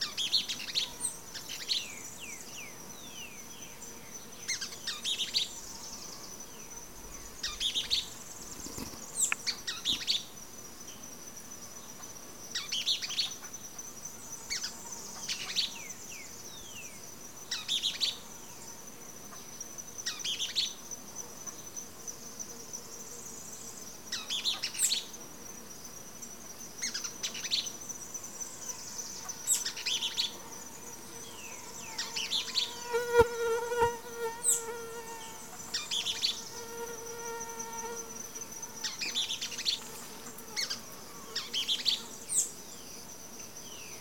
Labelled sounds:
Mouse-colored Tyrannulet (Phaeomyias murina)
- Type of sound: song